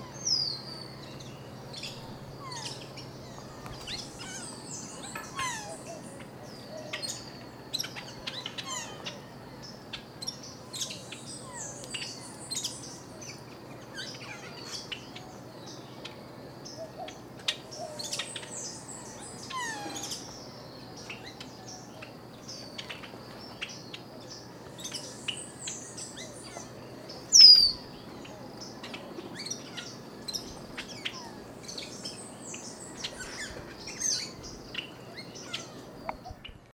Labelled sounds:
Greater Antillean Grackle (Quiscalus niger)